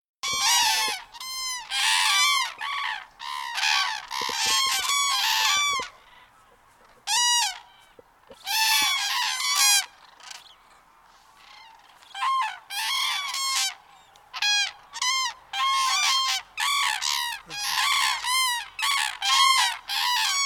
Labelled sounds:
Common Crane (Grus grus)
- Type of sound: call, song
- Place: eBird hotspot: Hornborgasjön--Trandansen, Sweden
- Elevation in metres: 130
- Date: 2021-04-03 19:00
- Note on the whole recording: Recorded with my ZOOM H5 Handy recorder Official figures, 13610 Cranes at the lake